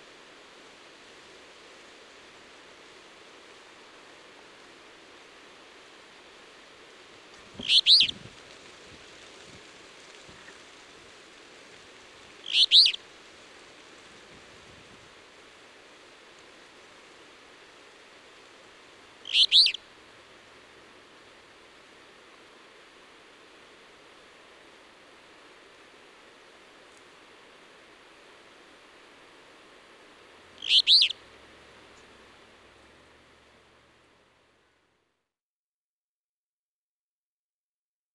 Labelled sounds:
Alder Flycatcher (Empidonax alnorum)
- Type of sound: song